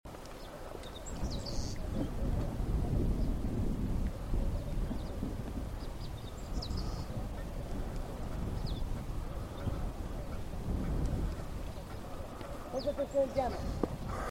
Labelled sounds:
Cinnamon-breasted Bunting (Emberiza tahapisi)
- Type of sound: song
- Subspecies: tahapisi
- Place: Dixcem Plateau, Socotra, Yemen
- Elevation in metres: 240
- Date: 2014-01-02 13:30
- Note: Rocky plateau with scattered low thorny low scrub